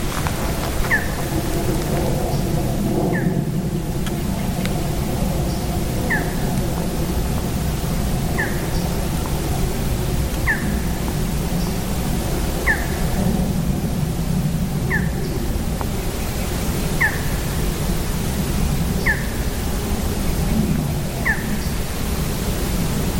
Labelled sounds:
Barred Forest Falcon (Micrastur ruficollis)
- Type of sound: song
- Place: São Desiderio, west Bahia, Brazil
- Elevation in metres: 500
- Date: 2012-05-12 17:48